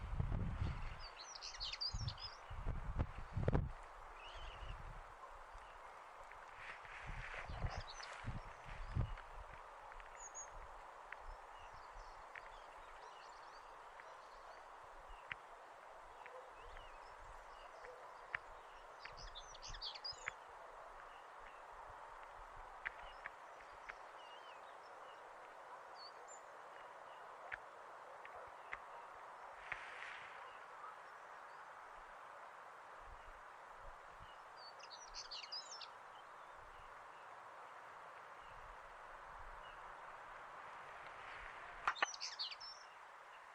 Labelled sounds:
European Stonechat (Saxicola rubicola)
- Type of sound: song